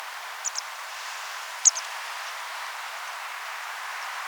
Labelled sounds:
Grey Wagtail (Motacilla cinerea)
- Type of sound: call
- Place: Baikal Ringing Station, Tankhoy, Irkutsk, Russian Federation
- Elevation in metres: 440
- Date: 2018-05-22 14:03